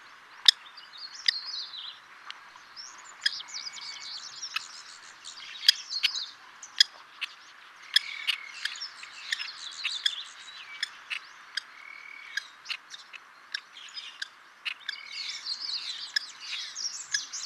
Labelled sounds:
Greater Kestrel (Falco rupicoloides)
- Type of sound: call